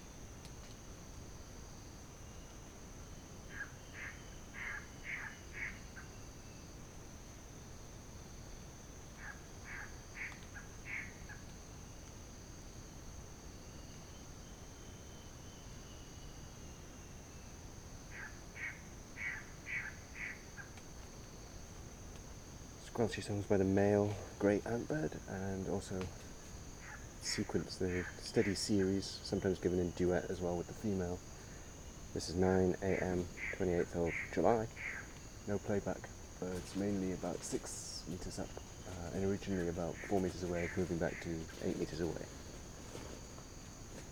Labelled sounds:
Grey Antbird (Cercomacra cinerascens)
- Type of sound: song